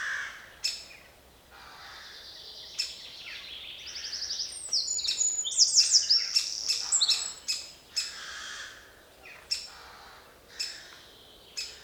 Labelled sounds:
Great Spotted Woodpecker (Dendrocopos major)